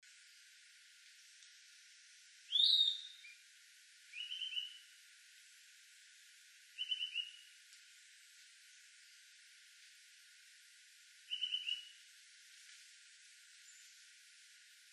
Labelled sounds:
Piratic Flycatcher (Legatus leucophaius)
- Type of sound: call
- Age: adult
- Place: Mata do Cedro, Rio Largo, State of Alagoas, Brazil
- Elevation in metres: 150
- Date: 2010-03-20 07:00